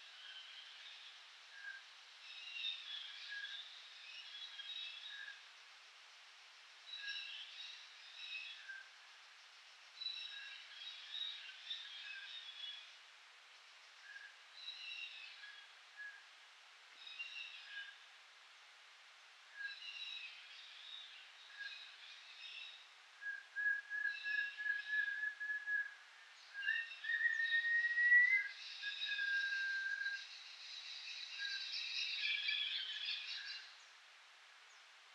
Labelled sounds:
Western Striolated Puffbird (Nystalus obamai)
- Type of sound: call